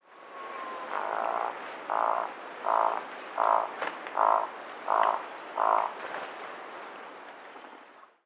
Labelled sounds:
Crimson-rumped Toucanet (Aulacorhynchus haematopygus)
- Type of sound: call
- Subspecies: sexnotatus
- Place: Reserva Natural río Ñambí, Vereda el Barro, Altaquer, Barbacoas, Nariño., Colombia
- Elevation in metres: 1300
- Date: 2014-01-28 07:40
- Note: Distance: 20 m to mic. ID accurancy: 100%. Habitat: Low montane rain forest. Code: NAMBI _1502. TASCAM DR 100 MKII with Sennheiser ME 66